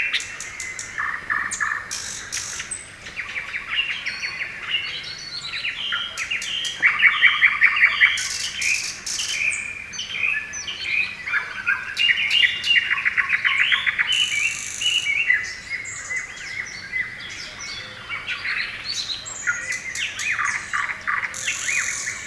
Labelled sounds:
Thrush Nightingale (Luscinia luscinia)
- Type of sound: song